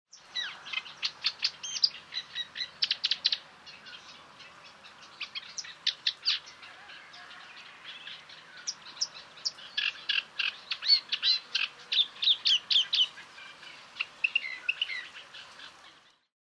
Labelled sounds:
African Reed Warbler (Acrocephalus baeticatus)
- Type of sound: song
- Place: Wakkerstroom area, Kwazulu-Natal, South Africa
- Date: 2014-11-06 11:00